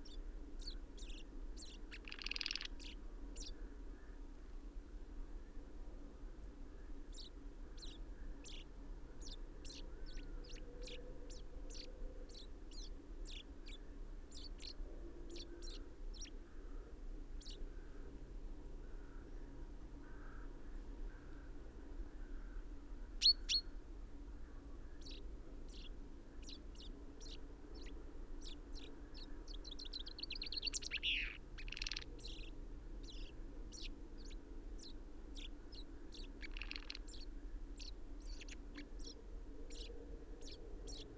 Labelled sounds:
Common Chaffinch (Fringilla coelebs)